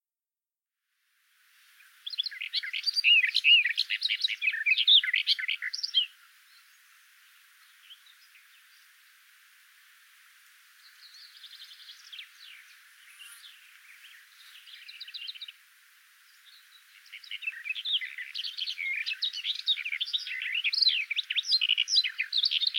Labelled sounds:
Barred Warbler (Curruca nisoria)
- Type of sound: song
- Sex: male
- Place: Ostvorpommern (near Kröslin), Mecklenburg-Vorpommern, Germany
- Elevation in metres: 10
- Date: 2015-06-08 14:00